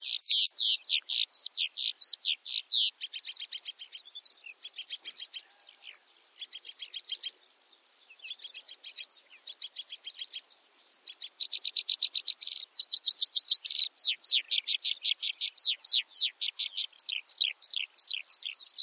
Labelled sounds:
Oriental Skylark (Alauda gulgula)
- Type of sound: song
- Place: Qinghai; near Gonghe, China
- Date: 2005-06-21
- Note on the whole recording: Previously published on AVoCet as AV4143. Certainty: 100%. ID determined by: seen. GPS: Threatened Birds of Asia. Habitat: In arable fields just outside of town. These birds are not very heavily streaked below, seem paler than some of the Oriental Skylarks I've seen. noise reduction